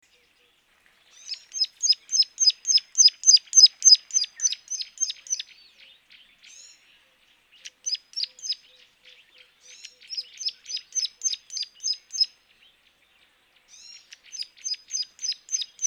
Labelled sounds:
Tawny-flanked Prinia (Prinia subflava)
- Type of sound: song
- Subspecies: subflava
- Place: Gambela, trail from the Metu road to the Baro River, Ethiopia
- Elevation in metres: 460
- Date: 2014-12-14 15:00
- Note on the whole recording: songs from a bird perched high in a tall tree at the edge of disturbed secondary forest